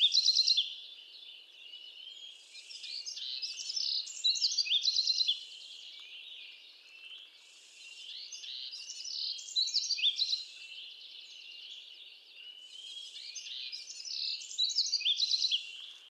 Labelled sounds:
House Wren (Troglodytes aedon)
- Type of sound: song